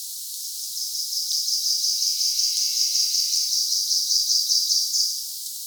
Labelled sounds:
Chapin's Apalis (Apalis chapini)
- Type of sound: song
- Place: Nyamigado camp (and day trips from here), Mafwemiro forest, Mpwapwa, Dodoma Region, Tanzania
- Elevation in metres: 1990
- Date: 2019-06-15 08:37
- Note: Volume increase and an aggressive high pass applied using Audacity